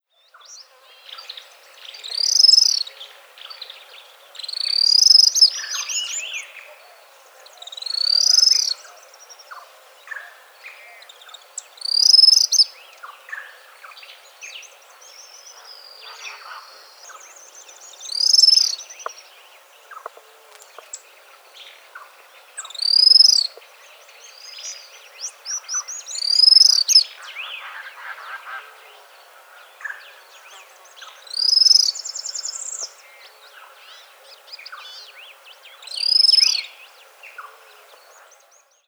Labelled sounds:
Plain Inezia (Inezia inornata)
- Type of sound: song
- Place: Taco Pozo, Chaco Province, Argentina
- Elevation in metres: 260
- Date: 2017-11-14 6:50
- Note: Typical dry chaco bushland with small trees and thorny bush in sandy soil